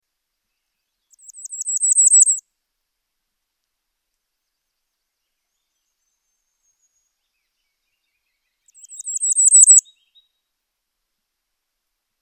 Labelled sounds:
Bay-breasted Warbler (Setophaga castanea)
- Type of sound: song
- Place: Whyte Road, Lake Co., Minnesota, United States
- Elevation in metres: 575
- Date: 2012-06-05 17:30
- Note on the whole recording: song in response to playback from the same individual as XC103492, singing from fairly low in a large black spruce